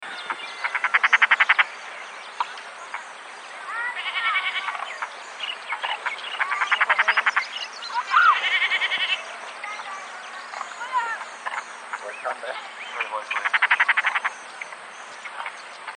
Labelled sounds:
Madagascar Sandgrouse (Pterocles personatus)
- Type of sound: call
- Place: Tulear area, Madagascar
- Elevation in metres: 82
- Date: 2010-11-08 5:44